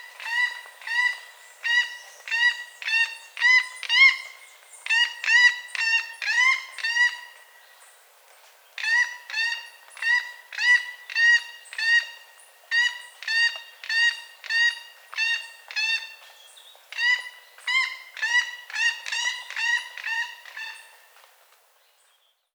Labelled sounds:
Plate-billed Mountain Toucan (Andigena laminirostris)
- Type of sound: song
- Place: Mindo (near Tandayapa), Distrito Metropolitano de Quito, Pichincha, Ecuador
- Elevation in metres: 2400
- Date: 2023-09-21 10:30